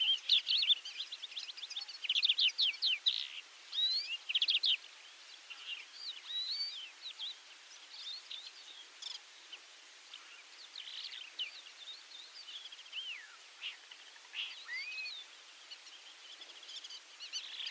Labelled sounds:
Crested Lark (Galerida cristata)